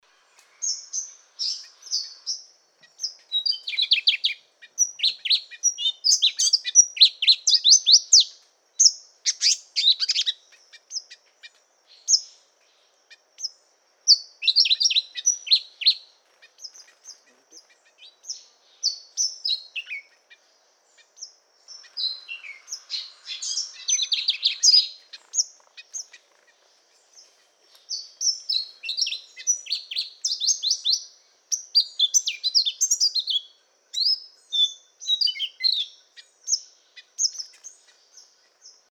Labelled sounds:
White-tailed Crested Flycatcher (Elminia albonotata)
- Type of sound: song
- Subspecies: albonotata
- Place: Mutinondo Wilderness, Northern Province, Zambia
- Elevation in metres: 1500
- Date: 2021-12-20